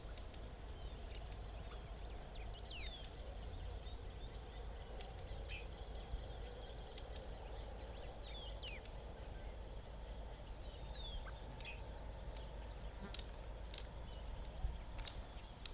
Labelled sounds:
Green Kingfisher (Chloroceryle americana)
- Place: Cañada de las Ovejas, Colón, Entre Ríos, Argentina
- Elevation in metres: 30
- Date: 2021-02-13 17:30